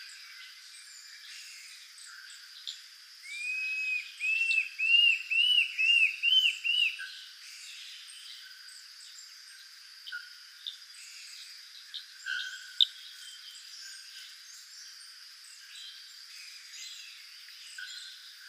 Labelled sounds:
Tufted Antshrike (Mackenziaena severa)
- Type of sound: song
- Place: Fazenda Angelim, Ubatuba, SP, Brazil
- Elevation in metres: 30
- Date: 2015-10-06 09:30